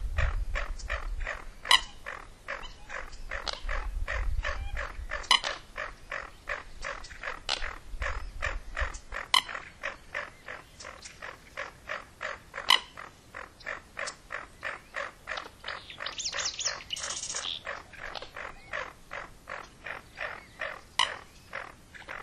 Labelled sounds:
Lesser Scaup (Aythya affinis)
- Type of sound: call